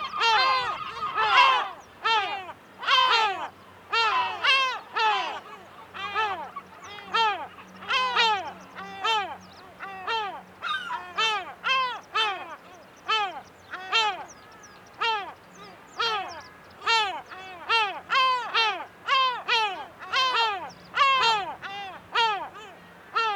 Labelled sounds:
Yellow-legged Gull (Larus michahellis)